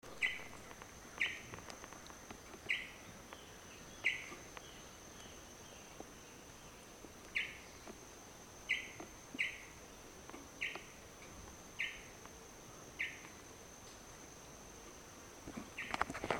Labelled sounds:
Common Cicadabird (Edolisoma tenuirostre)
- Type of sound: call
- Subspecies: tenuirostre
- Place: Black Mountain Road, Kuranda, Australia
- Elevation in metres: 340
- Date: 2013-11-01 18:00
- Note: The usual calls, this is the rainforest form with the whistled call, currently subsumed in nominate tenuirostris but with song vocally quite distinct